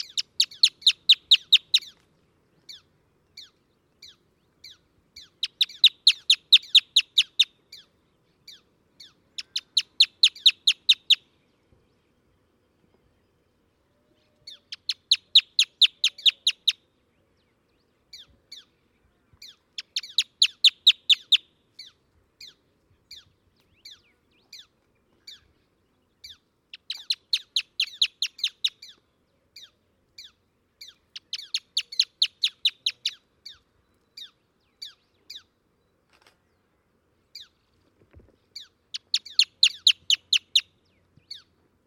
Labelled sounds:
Chaco Earthcreeper (Tarphonomus certhioides)
- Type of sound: song